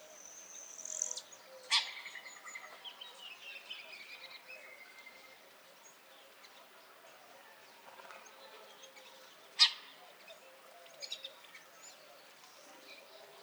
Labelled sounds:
Scott's Oriole (Icterus parisorum)